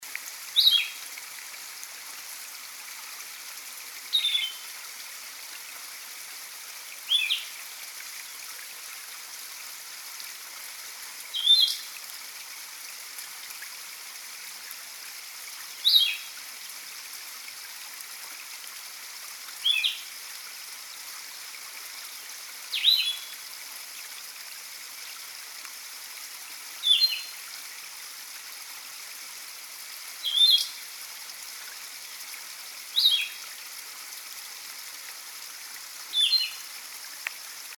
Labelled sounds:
Andean Solitaire (Myadestes ralloides)
- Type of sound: song
- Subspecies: venezuelensis
- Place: 2 km north of Valladolid, Zamora-Chinchipe, Ecuador
- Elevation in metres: 1900
- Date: 2009-02-23 15:53